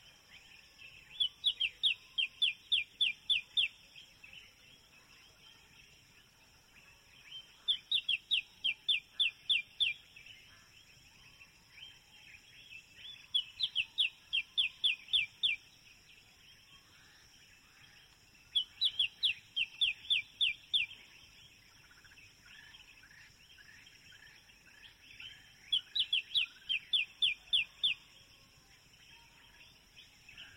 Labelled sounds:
Splendid Sunbird (Cinnyris coccinigastrus)
- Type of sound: song